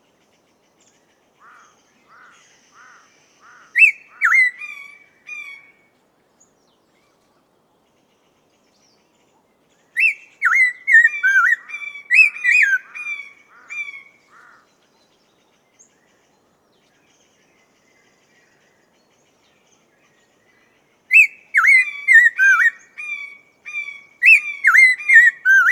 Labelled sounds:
Spotted Laughingthrush (Ianthocincla ocellata)
- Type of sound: song